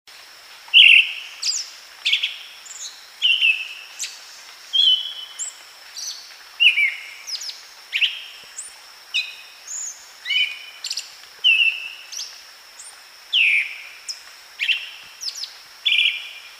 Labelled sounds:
Black-hooded Thrush (Turdus olivater)
- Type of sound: song
- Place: La Escalera, Bolívar, Venezuela
- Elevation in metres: 1400
- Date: 2000-03-21